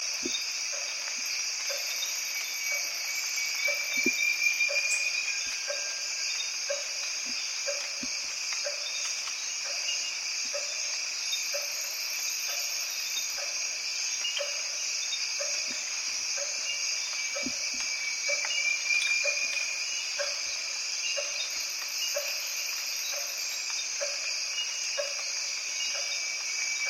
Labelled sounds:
Curve-billed Scythebill (Campylorhamphus procurvoides)
- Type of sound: song
- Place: 'piste Armontabo', piste de Saut Maripa, Saint-Georges, French Guiana
- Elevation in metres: 90
- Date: 2019-01-26 06:00